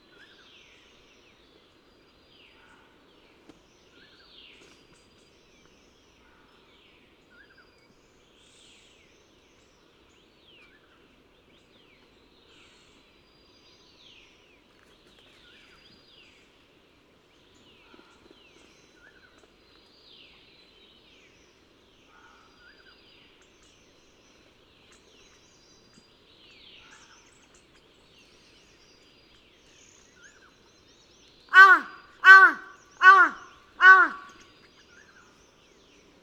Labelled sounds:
Large-billed Crow (Corvus macrorhynchos)
- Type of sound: call